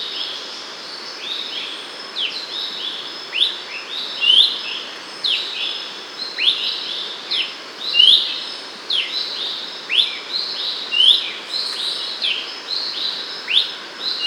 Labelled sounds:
Horsfield's Babbler (Malacocincla sepiaria)
- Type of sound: song